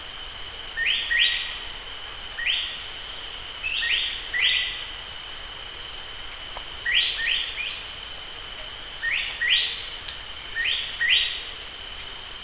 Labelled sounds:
Blue-backed Manakin (Chiroxiphia pareola)
- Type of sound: song
- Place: Crasto forest, Sergipe, Brazil
- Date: 2004-02-02 16:30
- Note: ID certainty 100%. (Archiv. tape 305 side B track 31 seq. A)